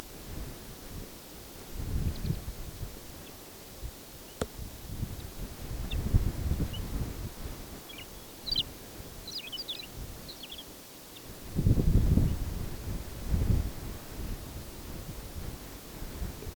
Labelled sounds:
Thick-billed Longspur (Rhynchophanes mccownii)
- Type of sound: call, song
- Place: Kevin Rim, Toole County, Montana, United States
- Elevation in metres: 1200
- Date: 2017-04-23 14:26